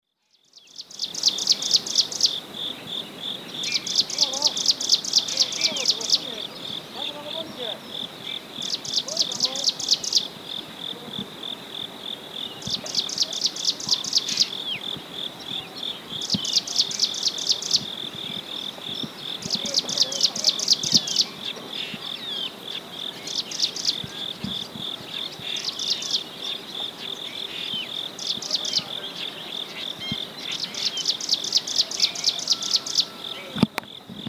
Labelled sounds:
Striped Prinia (Prinia striata)
- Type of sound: song
- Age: adult
- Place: Guiyang, Guizhou, China
- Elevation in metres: 1300
- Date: 2022-06-04 08:30